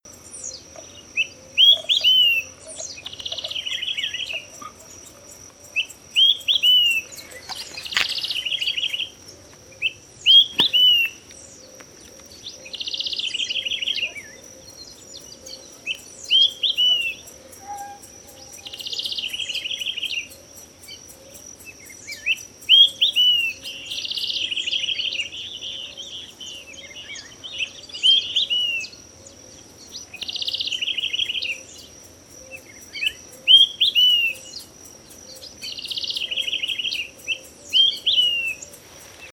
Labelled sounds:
Olive-sided Flycatcher (Contopus cooperi)
- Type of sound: song
- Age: adult
- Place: Goiânia Goiás, Haras Porto Novo., Brazil
- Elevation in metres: 850
- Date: 2020-03-12 7:06